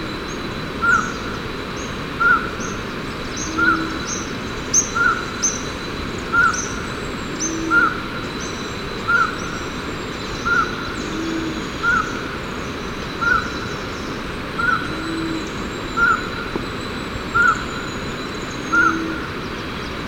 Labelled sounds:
Highland Tinamou (Nothocercus bonapartei)
- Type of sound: song